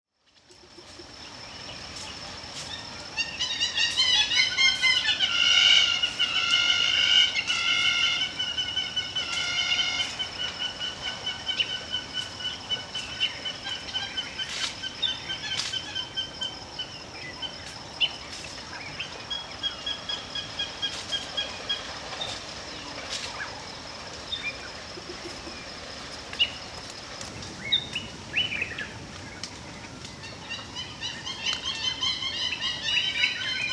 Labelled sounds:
Hamerkop (Scopus umbretta)
- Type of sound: call
- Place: Kafue National Park, Zambia
- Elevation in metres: 1100
- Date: 2023-08-27 08:00